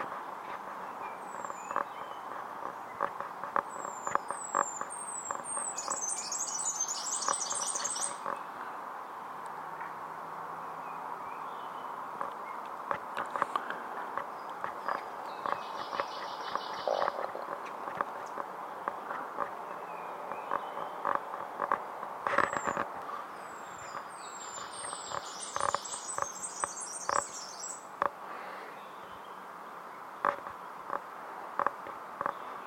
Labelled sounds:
Southern Double-collared Sunbird (Cinnyris chalybeus)
- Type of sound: song